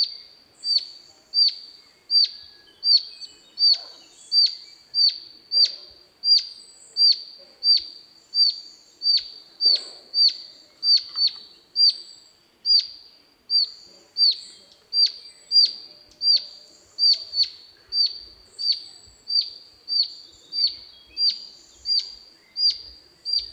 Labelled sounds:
Collared Flycatcher (Ficedula albicollis)